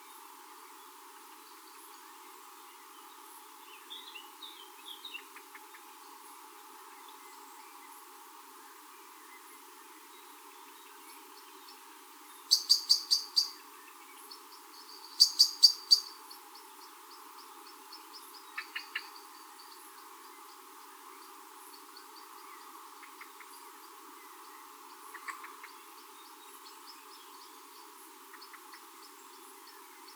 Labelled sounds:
Common Blackbird (Turdus merula)